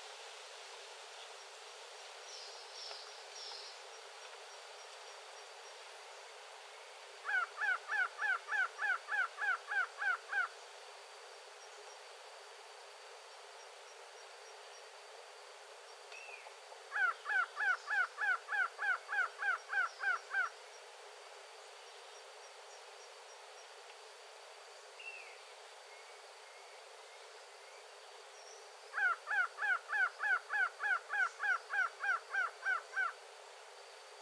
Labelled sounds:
Variable Antshrike (Thamnophilus caerulescens)
- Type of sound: song